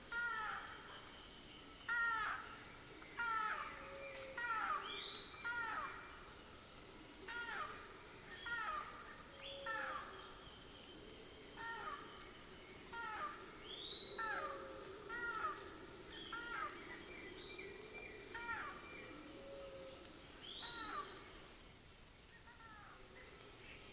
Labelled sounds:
Horned Screamer (Anhima cornuta)
- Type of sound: song